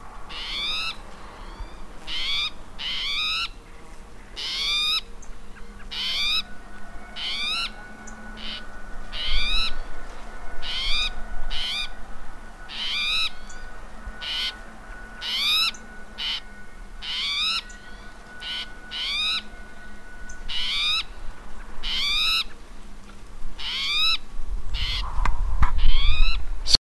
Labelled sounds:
Spotted Towhee (Pipilo maculatus)
- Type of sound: call